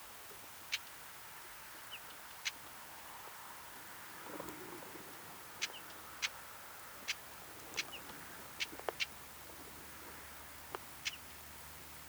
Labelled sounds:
Booted Warbler (Iduna caligata)